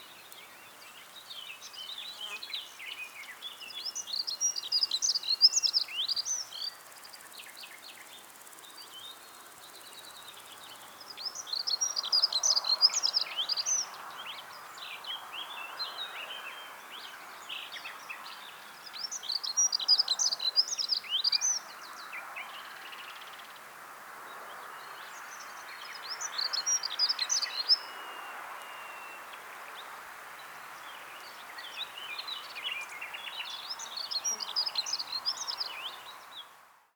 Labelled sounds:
Dunnock (Prunella modularis)
- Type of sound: song